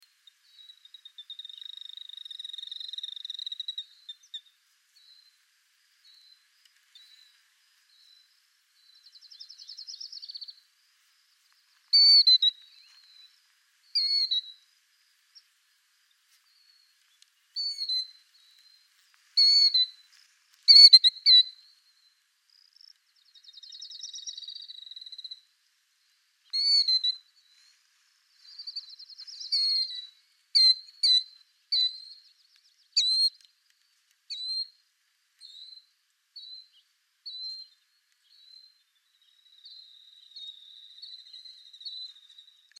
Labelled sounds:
Killdeer (Charadrius vociferus)
- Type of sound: alarm call
- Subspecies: vociferus
- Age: adult
- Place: San Simon Cienega, Cochise County, Arizona, United States
- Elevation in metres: 1100
- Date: 2020-05-03 08:43
- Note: two birds in semi-active distraction mode